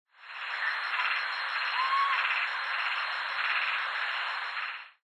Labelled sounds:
Japanese Scops Owl (Otus semitorques)
- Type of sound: song
- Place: Yambaru area, Okinawa, Japan
- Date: 2015-05-28 20:00